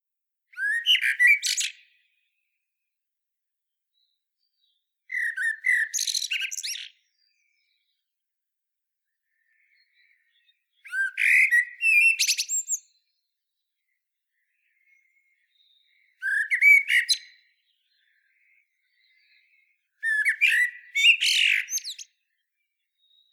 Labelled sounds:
Common Blackbird (Turdus merula)
- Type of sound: song
- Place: Essen-Werden, Ruhrgebiet, Nordrhein-Westfalen, Germany
- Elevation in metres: 110
- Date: 2017-05-01 05:03